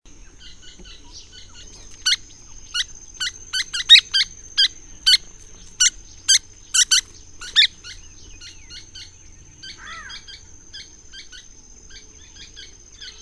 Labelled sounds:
Rusty-backed Spinetail (Cranioleuca vulpina)
- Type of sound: call, song
- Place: Passo do Lontra, Pantanal de Miranda, MS, Brazil
- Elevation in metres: 90
- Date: 2000-01-15 06:19
- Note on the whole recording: farmland in cerrado with scattered trees and bushes